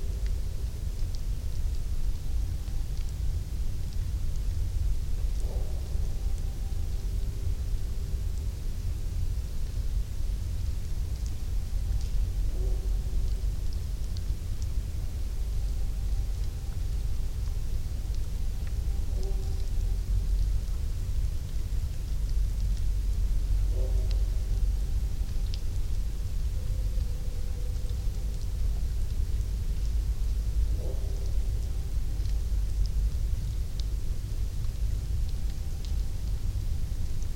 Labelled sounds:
Ural Owl (Strix uralensis)
- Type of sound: song